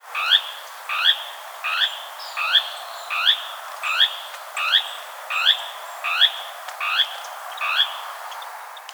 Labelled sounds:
Dusky Tapaculo (Scytalopus fuscus)
- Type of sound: call
- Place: Tranque Pitama, Chile
- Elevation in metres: 320
- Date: 2013-10-01 17:00